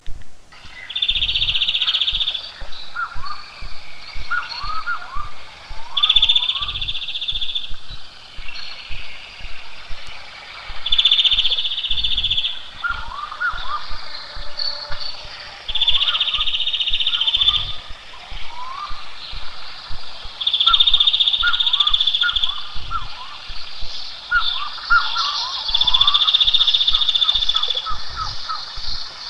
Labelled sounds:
Purple-throated Fruitcrow (Querula purpurata)
- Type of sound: song
- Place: Caura - Laja de Tigre Trail, Venezuela
- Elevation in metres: 100